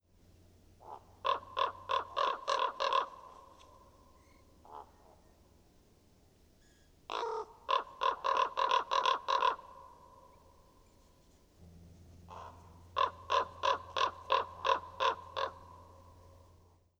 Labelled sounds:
Northern Raven (Corvus corax)
- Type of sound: call
- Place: Sjulsmark, Västerbottens län, Sweden
- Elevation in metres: 90
- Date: 2019-02-21 08:30